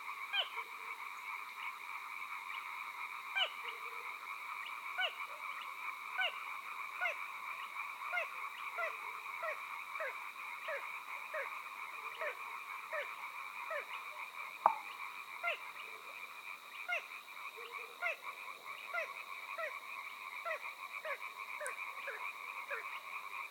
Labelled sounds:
Little Crake (Zapornia parva)
- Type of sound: song